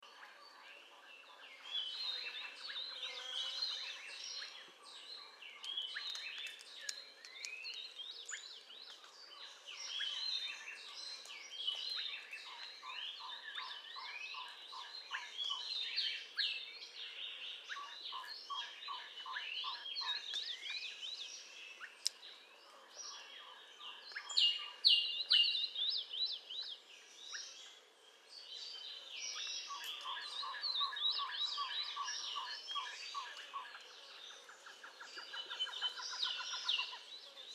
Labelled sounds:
Swainson's Thrush (Catharus ustulatus)
- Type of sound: call
- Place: Tecuitata (pueblo), Nayarit, Mexico
- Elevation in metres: 500
- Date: 2019-04-27 08:03